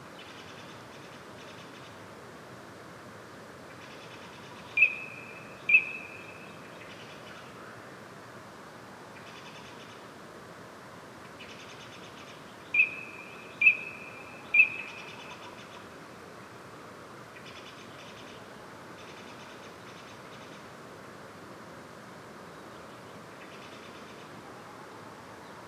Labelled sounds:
Eurasian Teal (Anas crecca)
- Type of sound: call